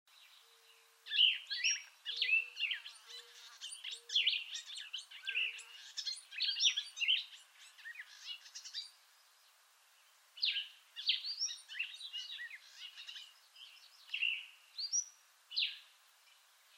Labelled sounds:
Plumbeous Vireo (Vireo plumbeus)
- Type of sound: song
- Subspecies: plumbeus
- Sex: male
- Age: adult
- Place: Strayhorse Campground area, Greenlee County, Arizona, United States
- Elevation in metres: 2300
- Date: 2019-05-31 09:38
- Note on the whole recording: complex song then regular song; interval shortened at 0:55 (better), after which complex song then regular song with a bit more complex song after 1:57, getting louder and louder as it came closer; singing from the upper half of pine trees; interval shortened at 3:38, then more regular song from the same bird, traveling with its mate